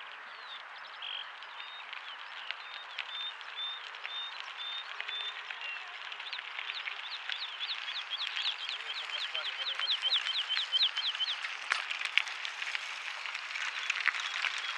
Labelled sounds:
Woodlark (Lullula arborea)
- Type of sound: song